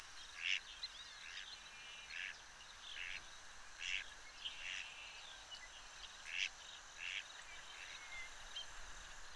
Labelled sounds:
Mexican Duck (Anas diazi)
- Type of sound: flight call
- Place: Texcoco Municipality, Estado de México, Mexico
- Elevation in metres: 2200
- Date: 2019-06-10 20:00